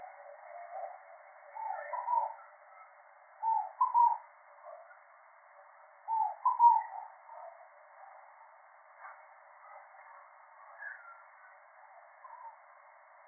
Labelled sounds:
Scaled Dove (Columbina squammata)
- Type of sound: song
- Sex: male
- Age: adult
- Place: Las Malvinas, Falcón, Venezuela
- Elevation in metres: 10
- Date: 2023-11-20 09:00